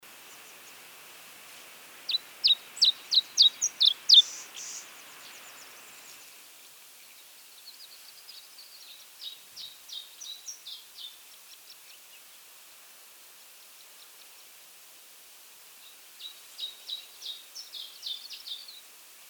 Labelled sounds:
Cape Bunting (Emberiza capensis)
- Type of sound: song
- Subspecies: capensis
- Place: Cape of Good Hope NP, Western Cape, South Africa
- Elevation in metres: 120
- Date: 2019-10-18 10:30